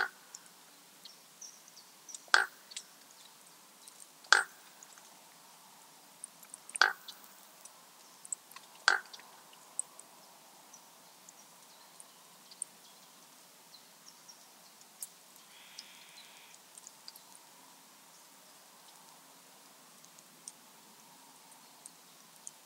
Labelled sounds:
Northern Raven (Corvus corax)
- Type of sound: call